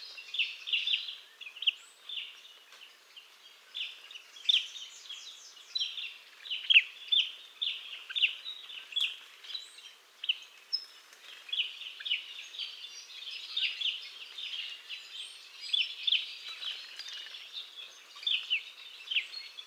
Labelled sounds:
Grey Silky-flycatcher (Ptiliogonys cinereus)
- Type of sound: call